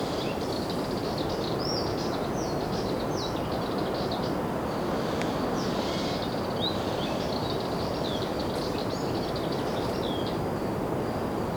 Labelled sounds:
Sardinian Warbler (Curruca melanocephala)
- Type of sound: song
- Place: Vila Nova de Cacela (near Tavira), Vila Real de Santo António, Faro, Portugal
- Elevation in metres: 0
- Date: 2019-05-29 20:52